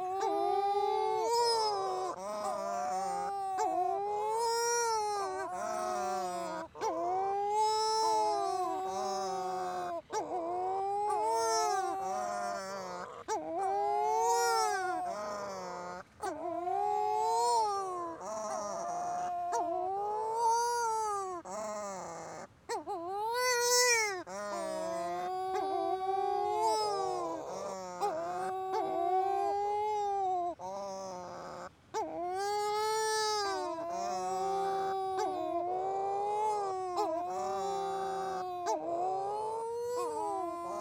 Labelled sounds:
Wedge-tailed Shearwater (Ardenna pacifica)
- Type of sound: call